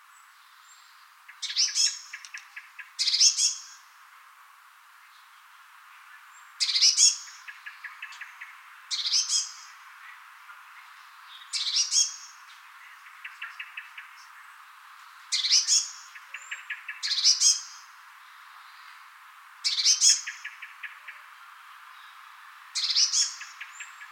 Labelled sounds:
Eurasian Blue Tit (Cyanistes caeruleus)
- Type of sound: call